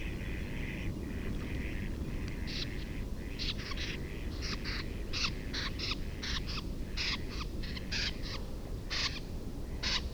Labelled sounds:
Common Snipe (Gallinago gallinago)
- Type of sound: flight call
- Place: Tacumshin Lake (East End), County Wexford, Ireland
- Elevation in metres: 0
- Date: 2023-01-29 01:30